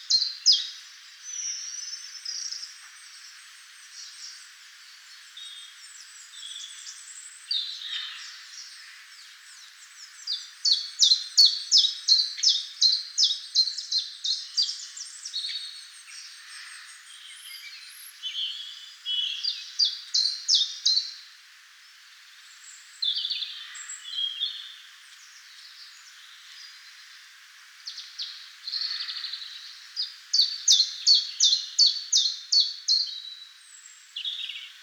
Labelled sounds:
Common Chiffchaff (Phylloscopus collybita)
- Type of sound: song